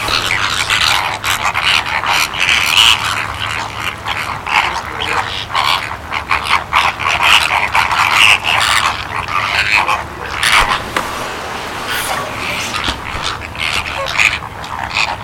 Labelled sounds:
Greater Flamingo (Phoenicopterus roseus)
- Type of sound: call
- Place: Flamingo Hide @ Ras Al Khor Wildlife Sanctuary, Dubai, United Arab Emirates
- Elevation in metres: 0
- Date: 2018-12-04 12:00